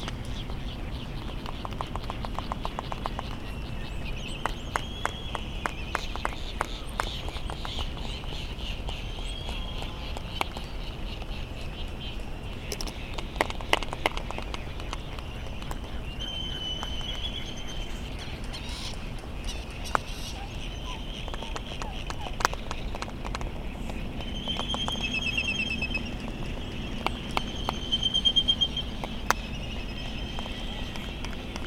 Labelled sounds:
Laysan Albatross (Phoebastria immutabilis)